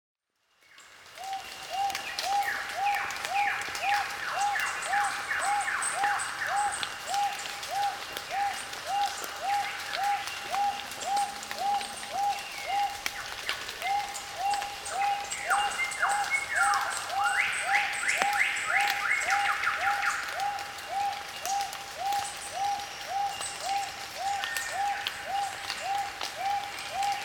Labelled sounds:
Wonga Pigeon (Leucosarcia melanoleuca)
- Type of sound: call
- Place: Watagan National Park (near Laguna), New South Wales, Australia
- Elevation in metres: 380
- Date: 2013-05-08 17:00